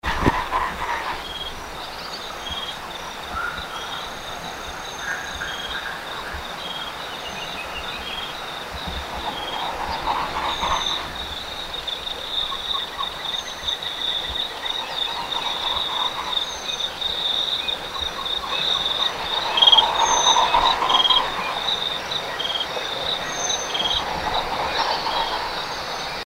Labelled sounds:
Madagascar Snipe (Gallinago macrodactyla)
- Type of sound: flight call
- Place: Mananara Lodge, Anjozorobe, Madagascar
- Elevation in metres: 1300
- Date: 2013-12-15 04:00
- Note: Went out to try and record a Rainforest Scops Owl but heard a snipe doing display flights overhead